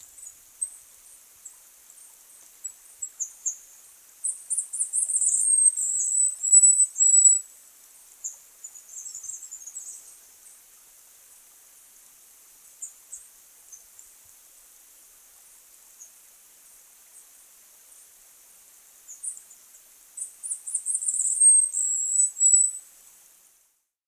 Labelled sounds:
Masked Flowerpiercer (Diglossa cyanea)